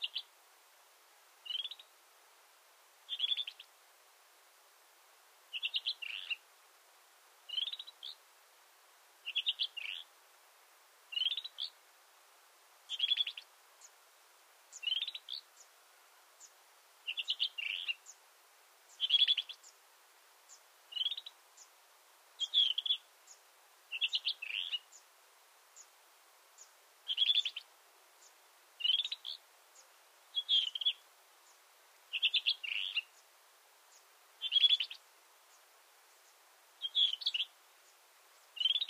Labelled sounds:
Rufous-tailed Scrub Robin (Cercotrichas galactotes)
- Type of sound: song